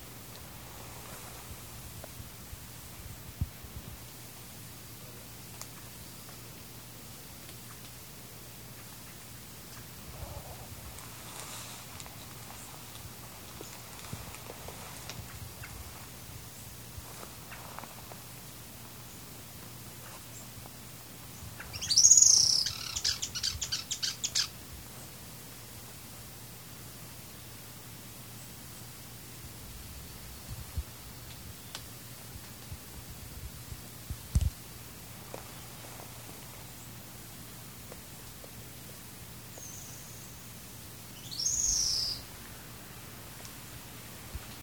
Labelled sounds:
Jelski's Chat-Tyrant (Silvicultrix jelskii)
- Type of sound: call